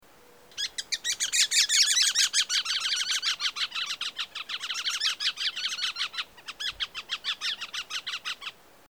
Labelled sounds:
Rusty-backed Spinetail (Cranioleuca vulpina)
- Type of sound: duet, song
- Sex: female, male
- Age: adult
- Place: Amajari, Roraima, Brazil
- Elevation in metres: 110
- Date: 2022-01-14 09:33